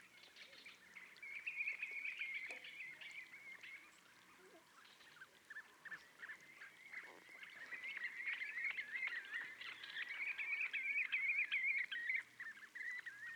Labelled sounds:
Common Ringed Plover (Charadrius hiaticula)